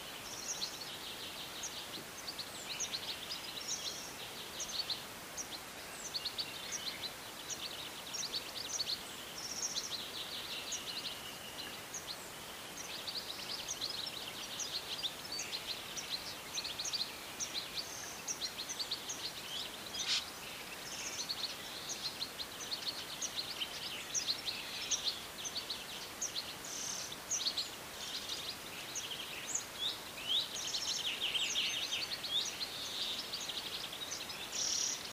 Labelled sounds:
European Goldfinch (Carduelis carduelis)
- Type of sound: begging call